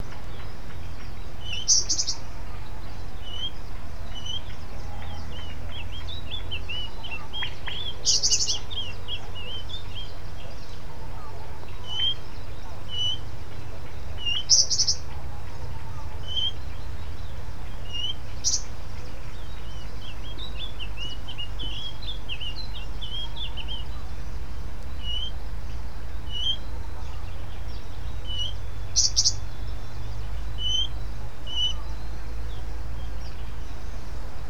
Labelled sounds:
White-bellied Blue Robin (Sholicola albiventris)
- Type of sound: song
- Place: Kodaikanal, Dindigul, Tamil Nadu, India
- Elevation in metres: 2100
- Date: 2018-10-02 08:40